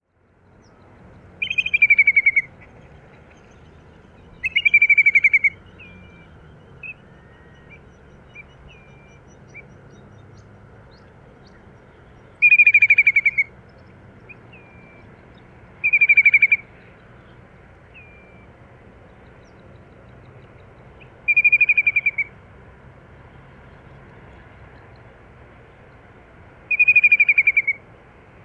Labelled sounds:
Eurasian Whimbrel (Numenius phaeopus)
- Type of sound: alarm call, call
- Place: Hyères, Var, Provence-Alpes-Côte d'Azur, France
- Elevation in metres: 0
- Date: 2021-04-18 18:41